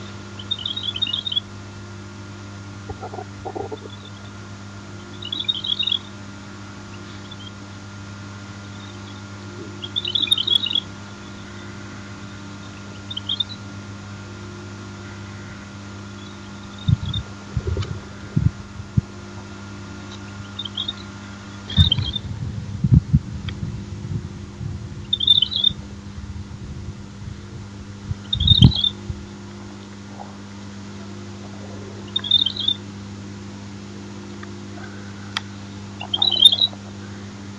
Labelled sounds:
Large-billed Lark (Galerida magnirostris)
- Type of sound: call
- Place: Bedford, Eastern Cape, South Africa
- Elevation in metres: 1050
- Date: 2017-03-20 11:20